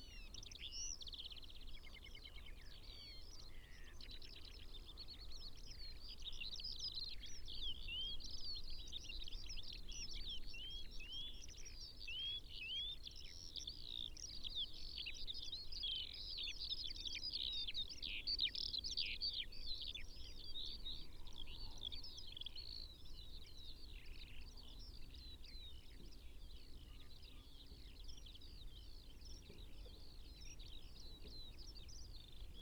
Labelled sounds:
Eurasian Skylark (Alauda arvensis)
- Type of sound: song